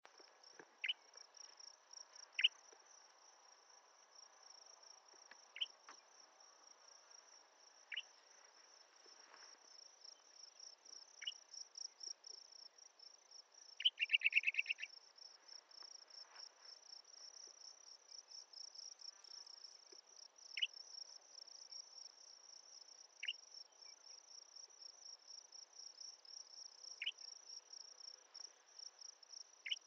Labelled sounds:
Western Meadowlark (Sturnella neglecta)
- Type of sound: call
- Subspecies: neglecta
- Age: adult
- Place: Clover Valley, Elko County, Nevada, United States
- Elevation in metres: 1700
- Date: 2018-06-12 10:33
- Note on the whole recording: calling from a half-meter grass clump, giving plik calls and soft rattle/roll like calls occasionally; interval altered at 1:12